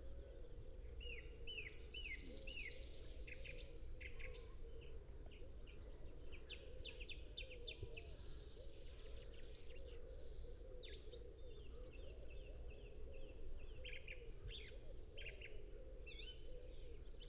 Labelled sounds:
Yellowhammer (Emberiza citrinella)
- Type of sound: song